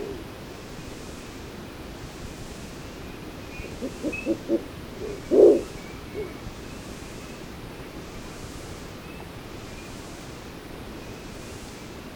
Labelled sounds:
Rufous-banded Owl (Strix albitarsis)
- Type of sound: song